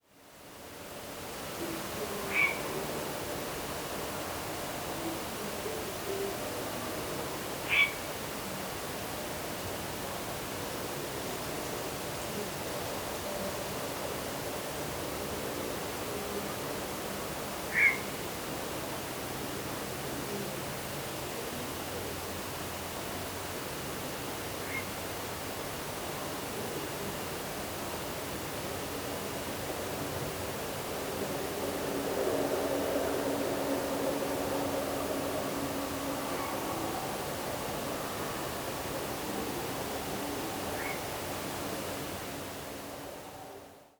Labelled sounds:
Grey Heron (Ardea cinerea)
- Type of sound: nocturnal flight call
- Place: Urbanização Mato Santo Espírito, Tavira, Faro, Portugal
- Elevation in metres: 30
- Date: 2020-10-12 02:33